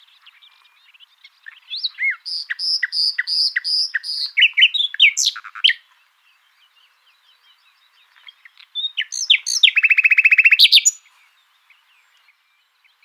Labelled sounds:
Common Nightingale (Luscinia megarhynchos)
- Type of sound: song
- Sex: male
- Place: Scansano, Provincia di Grosseto, Toscana, Italy
- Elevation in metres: 110
- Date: 2011-06-02 08:00